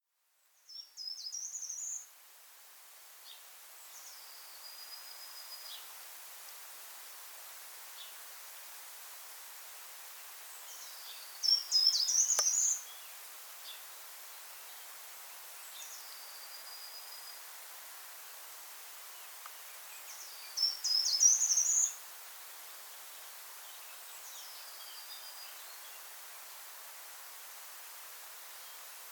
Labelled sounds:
Short-toed Treecreeper (Certhia brachydactyla)
- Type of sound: song
- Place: Sant'Egidio alla Vibrata, TE, Italy
- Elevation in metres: 240
- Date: 2017-04-22 11:00